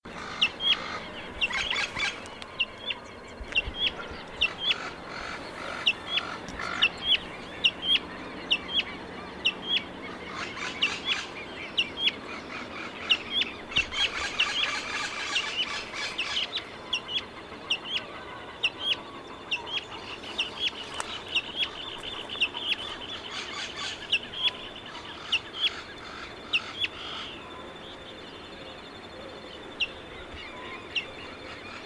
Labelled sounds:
Rusty-backed Antwren (Formicivora rufa)
- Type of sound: call
- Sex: male
- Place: Universidade Federal de Goiás, Goiânia., Brazil
- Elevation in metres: 750
- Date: 2016-08-05 07:00
- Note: Rara ocorrência dessa espécie pela grande Goiânia - Macho vocalizando após playback - Macho arredio e femea mais branda - voando pelos arbustos espinhosos ás margens alagadas com pastagens e pequenos arbustos - Rio Meia Ponte - Campus UFGO - Manhã fria, com o biólogo Kennedy Road